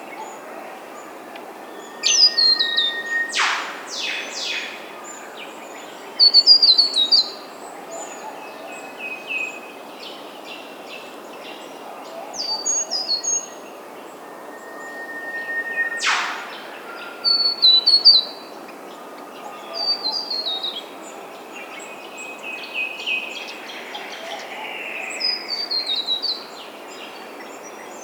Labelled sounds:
Scarlet Myzomela (Myzomela sanguinolenta)
- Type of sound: song
- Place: Maroochy Wetlands, Bli Bli, Queensland, Australia
- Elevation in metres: 10
- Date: 2015-07-07 07:53